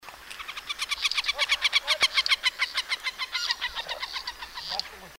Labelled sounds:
Madagascar Snipe (Gallinago macrodactyla)
- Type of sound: call, flight call
- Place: Mananara Lodge, Anjozorobe, Madagascar
- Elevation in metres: 1300
- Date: 2013-12-15 09:30